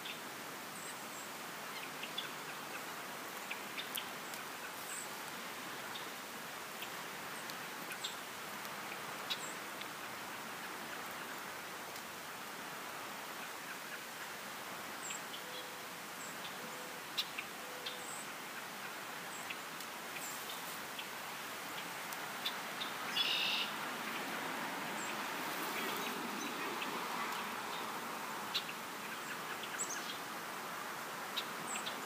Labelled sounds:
Red-winged Blackbird (Agelaius phoeniceus)